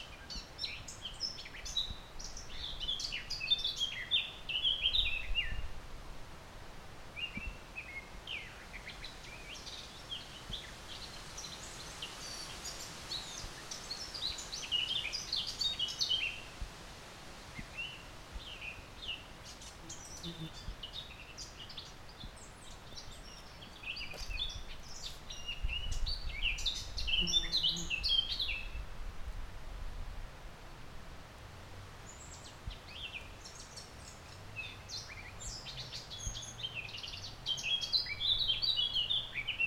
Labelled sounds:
Eurasian Blackcap (Sylvia atricapilla)
- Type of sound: song